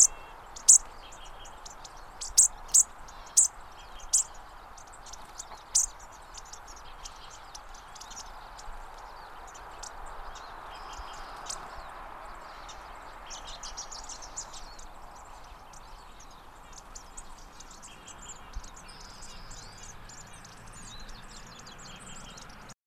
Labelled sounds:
American Bushtit (Psaltriparus minimus)
- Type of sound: call